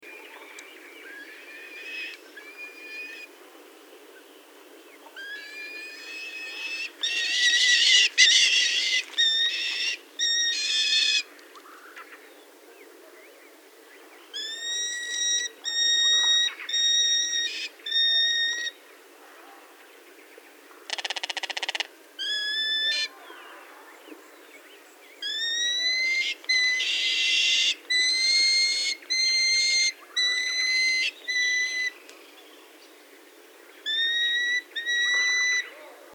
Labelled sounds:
Crested Caracara (Caracara plancus)
- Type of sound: call
- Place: Quebrada Frejolillo, Lambayeque, Peru
- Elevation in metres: 300
- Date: 2010-01-09 17:40
- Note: calls from one or two of a group of three sitting in a tree